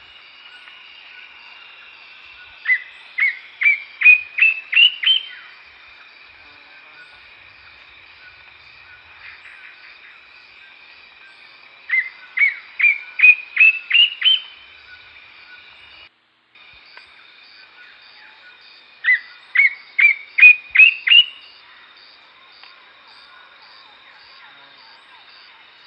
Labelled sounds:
Black Antbird (Cercomacroides serva)